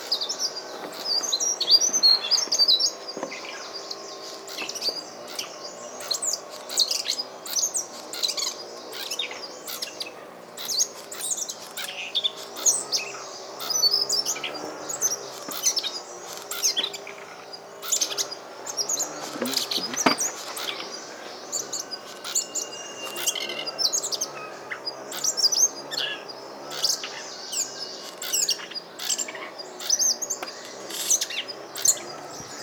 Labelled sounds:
Himalayan Shortwing (Brachypteryx cruralis)
- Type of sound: song
- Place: Ang Ka Summit Trail, Doi Inthanon National Park, Thailand
- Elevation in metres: 2500
- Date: 2024-02-27 06:30